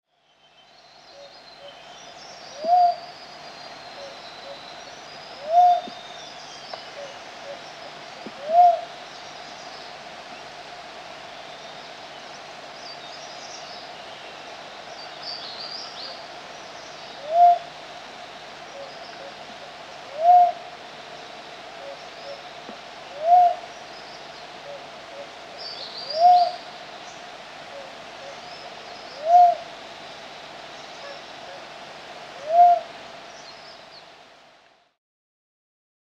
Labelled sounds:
Philippine Cuckoo-Dove (Macropygia tenuirostris)
- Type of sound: song
- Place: Mt Senaca, Mindanao, Philippines